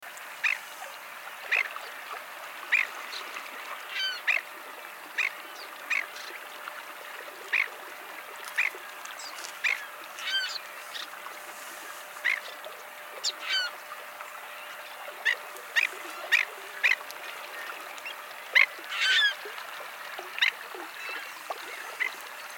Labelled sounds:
Black-necked Stilt (Himantopus mexicanus)
- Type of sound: call
- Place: Palo Alto Baylands, Santa Clara, California, United States
- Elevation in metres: 0
- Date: 2012-04-21 07:18